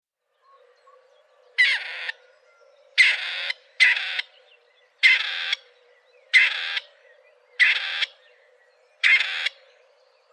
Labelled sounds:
Grey Partridge (Perdix perdix)
- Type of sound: song
- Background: Zwarte Kraai)
- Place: Baaigemkouter, Munte, Oost-Vlaanderen, Belgium
- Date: 2008-05-28 06:50
- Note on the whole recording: A second bird calling distantly